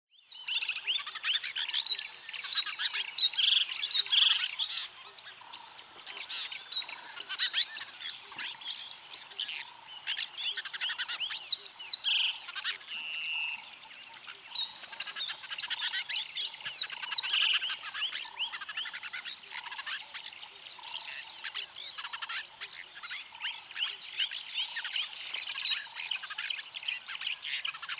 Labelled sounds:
African Grey Flycatcher (Melaenornis microrhynchus)
- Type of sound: call
- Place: Kilimanjaro Golf and Wildlife Estate, Usa River, Arusha, Tanzania
- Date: 2019-11-10 06:00